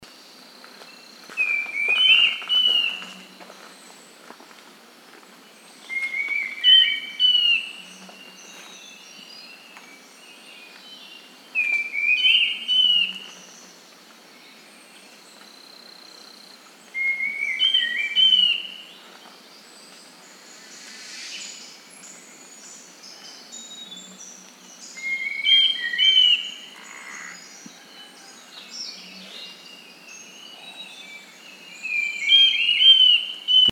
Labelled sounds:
Sulawesi Babbler (Pellorneum celebense)
- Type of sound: song
- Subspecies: rufofuscum
- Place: Sulawesi; Lore Lindu NP, just before the Anaso turning, Indonesia
- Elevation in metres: 1700
- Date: 2014-08-12 06:48